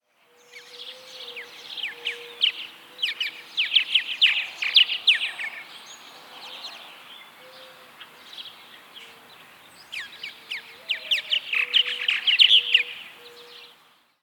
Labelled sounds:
Purple Martin (Progne subis)
- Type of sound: call
- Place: Dordt College Campus, Sioux, Iowa, United States
- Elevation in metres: 425
- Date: 2011-07-03 07:15